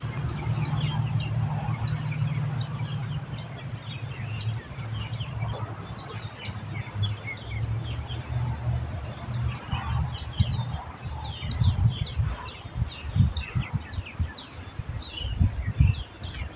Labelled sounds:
Blackpoll Warbler (Setophaga striata)
- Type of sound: aberrant, call
- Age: juvenile
- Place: Dr. Leon Croizat (near Coro), Miranda, Falcón, Venezuela
- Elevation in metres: 10
- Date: 2021-10-26 08:00
- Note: Grabado en el Jardín Xerófito Dr. León Croizat